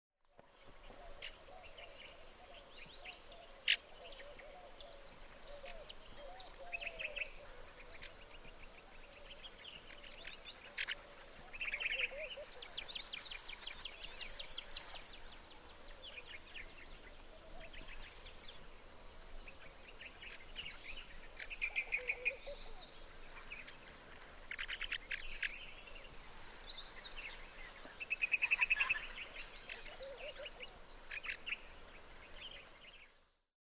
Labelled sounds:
Pale Crag Martin (Ptyonoprogne obsoleta)
- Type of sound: call, flight call
- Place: Ayn Hamran, Dhofar Governorate, Oman
- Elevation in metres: 110
- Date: 2023-01-27 07:30